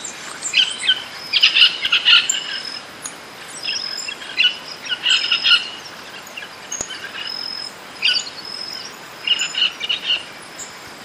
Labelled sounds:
Scaly-headed Parrot (Pionus maximiliani)